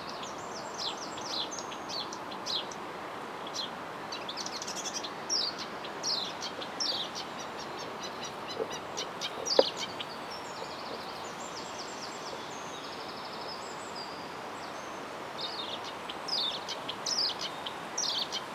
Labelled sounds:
Marsh Warbler (Acrocephalus palustris)
- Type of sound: song